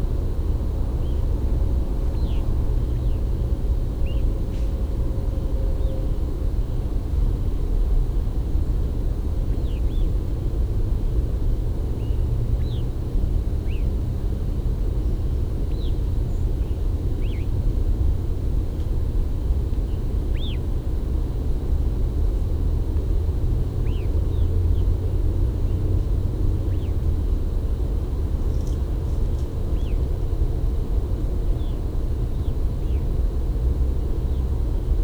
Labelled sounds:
Grey-cheeked Thrush (Catharus minimus)
- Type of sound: nocturnal flight call
- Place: Elkins Park, PA, United States
- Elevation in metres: 60
- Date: 2012-10-07 04:51